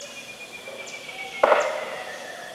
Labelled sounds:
Pale-billed Woodpecker (Campephilus guatemalensis)